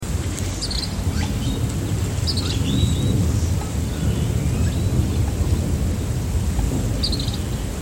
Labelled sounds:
Tropical Kingbird (Tyrannus melancholicus)
- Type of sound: call
- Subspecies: satrapa
- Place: Parque Ecológico de Xochimilco, Mexico
- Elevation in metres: 2200
- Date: 2017-01-11 15:14